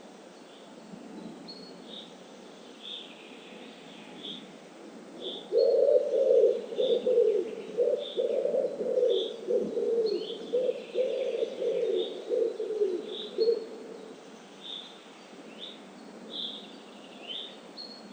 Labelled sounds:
Common Wood Pigeon (Columba palumbus)
- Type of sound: song